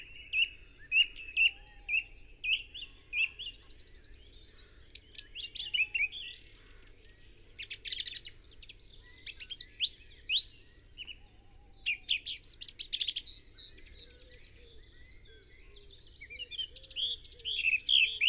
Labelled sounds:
Song Thrush (Turdus philomelos)
- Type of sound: song
- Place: Ryedale District (near Helperthorpe), North Yorkshire, England, United Kingdom
- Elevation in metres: 80
- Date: 2017-03-13 04:48